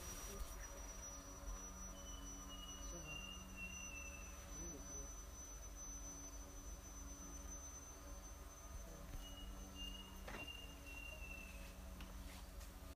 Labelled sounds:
Plaintive Cuckoo (Cacomantis merulinus)
- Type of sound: call
- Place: Taman Negara National Park, Pahang, Malaysia
- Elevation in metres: 110
- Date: 2016-08-05 15:55